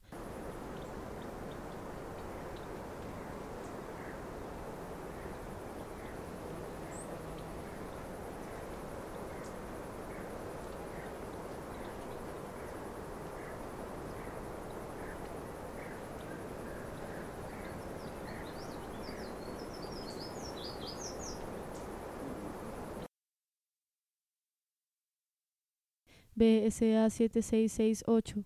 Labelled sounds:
Tawny-breasted Tinamou (Nothocercus julius)
- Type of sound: call
- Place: La Cristalina, Aranzazu, Caldas, Colombia
- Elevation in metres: 3100
- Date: 2002-02-21